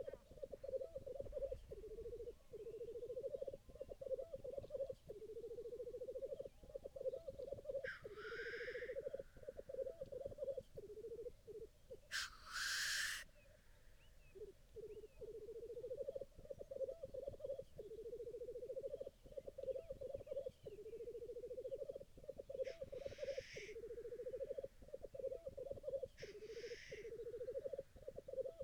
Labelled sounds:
Black Grouse (Lyrurus tetrix)